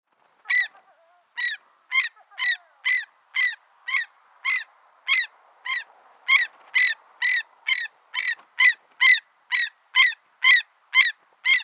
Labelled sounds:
Andean Gull (Chroicocephalus serranus)
- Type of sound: song
- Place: PN Lauca, Parinacota, I Region, Chile
- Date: 2001-07-30